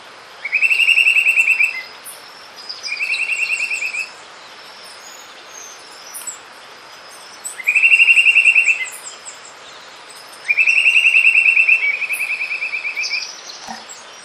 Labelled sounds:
Grey-hooded Attila (Attila rufus)
- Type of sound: song
- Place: Antonina, Parana Pousada Vila Flor Sede Orninthos, Brazil
- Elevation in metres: 120
- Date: 2019-04-14 7:34